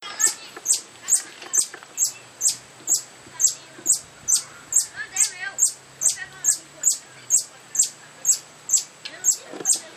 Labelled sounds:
Planalto Hermit (Phaethornis pretrei)
- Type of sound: song
- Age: adult
- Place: Monte Alegre, Comunidade Tinguizal Kalunga, Goiás, Brazil
- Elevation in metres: 460
- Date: 2023-03-24 15:54
- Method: in the hand